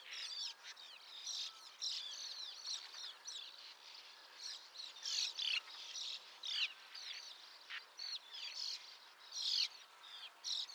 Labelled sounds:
Sand Martin (Riparia riparia)